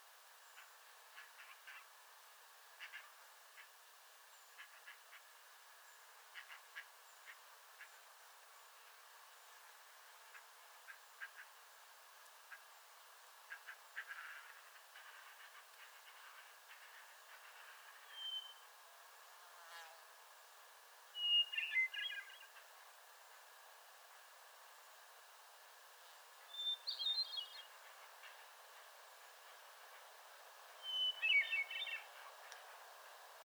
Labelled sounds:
Hermit Thrush (Catharus guttatus)
- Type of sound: song